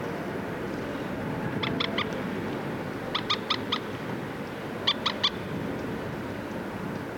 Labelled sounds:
Common Moorhen (Gallinula chloropus)
- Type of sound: nocturnal flight call
- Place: Plaça Vila VNG - Catalunya, Spain
- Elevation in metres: 20
- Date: 2022-04-20 00:04